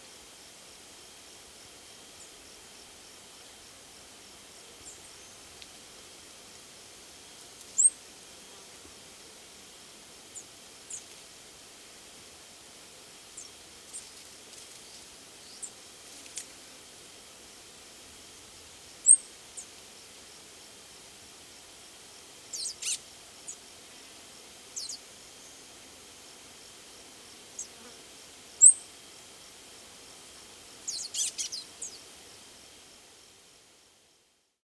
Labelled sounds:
Blue Dacnis (Dacnis cayana)
- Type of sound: call